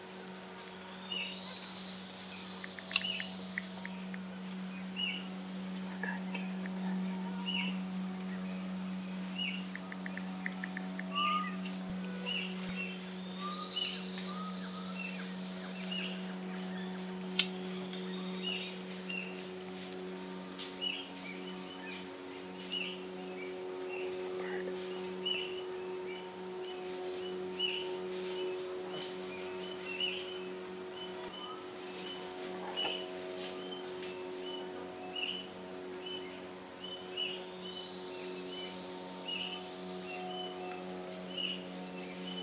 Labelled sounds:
White-browed Antbird (Myrmoborus leucophrys)
- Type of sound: song
- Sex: male
- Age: adult
- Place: Condomínio Tucunaré, Sinop-Mato Grosso, Brazil
- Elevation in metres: 320
- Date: 2022-09-17 18:12
- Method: in the hand